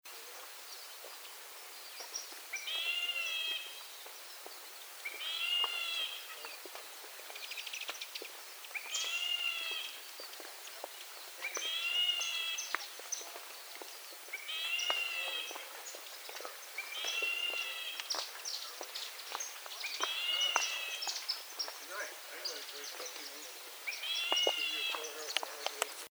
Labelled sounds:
Reunion Bulbul (Hypsipetes borbonicus)
- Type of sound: call
- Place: Roche Ecrite trail, Reunion NP, France
- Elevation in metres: 1400
- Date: 2007-11-12 13:25
- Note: Cat-like calls from valley below trail